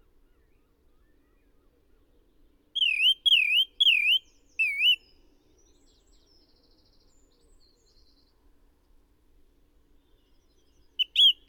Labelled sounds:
Song Thrush (Turdus philomelos)
- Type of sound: song